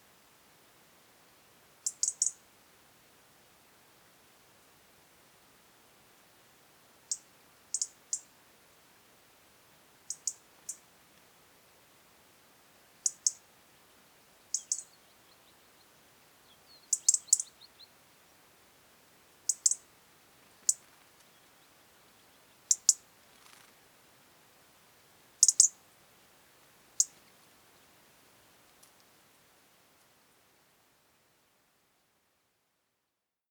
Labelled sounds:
European Robin (Erithacus rubecula)
- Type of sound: call